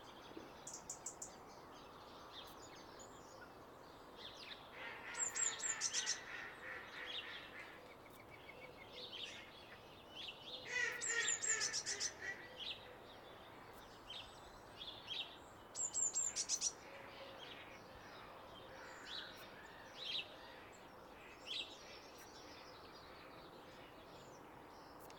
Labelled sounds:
Eurasian Blue Tit (Cyanistes caeruleus)
- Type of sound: call